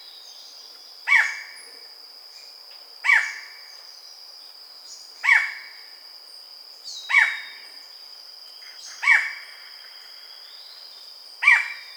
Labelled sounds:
Barred Forest Falcon (Micrastur ruficollis)
- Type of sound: call